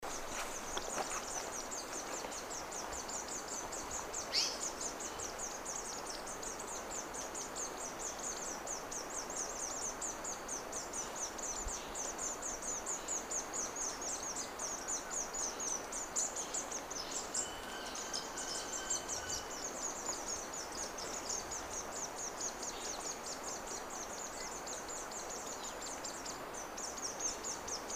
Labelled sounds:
Papuan Sittella (Daphoenositta papuensis)
- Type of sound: call
- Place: 'Ambua Lodge', Southern Highlands, Papua New Guinea
- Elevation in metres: 2200
- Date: 2009-08-03 11:00
- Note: vocalisations from a small group